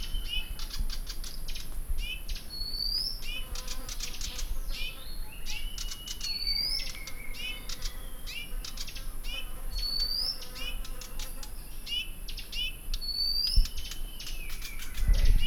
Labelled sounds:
Rubeho Akalat (Sheppardia aurantiithorax)
- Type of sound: call
- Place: Ukaguru Mts., Tanzania
- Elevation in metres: 950
- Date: 2015-11-19 10:00